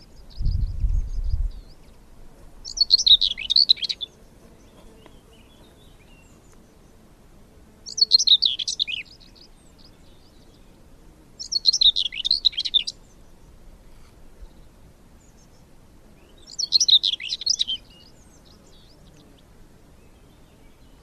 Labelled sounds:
Common Whitethroat (Curruca communis)